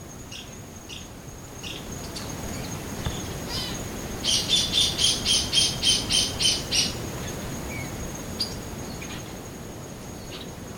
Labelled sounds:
Rufous Hornero (Furnarius rufus)
- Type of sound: song
- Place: Pilcomayo, Formosa, Argentina
- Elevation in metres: 80
- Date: 2018-04-19 14:00